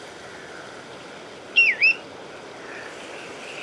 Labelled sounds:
Bristle-thighed Curlew (Numenius tahitiensis)
- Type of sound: call, flight call
- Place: Anaa, Îles Tuamotu, Îles Tuamotu-Gambier, France
- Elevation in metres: 0
- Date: 2021-01-20 16:20